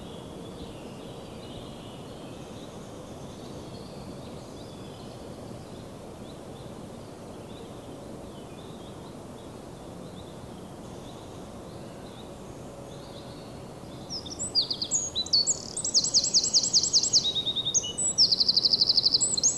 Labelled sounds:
Eurasian Wren (Troglodytes troglodytes)
- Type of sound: song